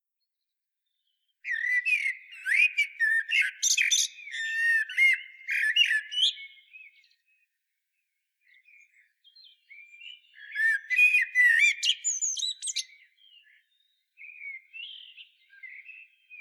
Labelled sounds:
Common Blackbird (Turdus merula)
- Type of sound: song
- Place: Essen-Werden, Ruhrgebiet, Nordrhein-Westfalen, Germany
- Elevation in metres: 70
- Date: 2017-03-26 05:39